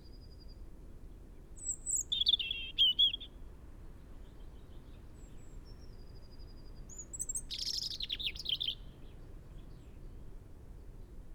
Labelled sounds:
European Robin (Erithacus rubecula)
- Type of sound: song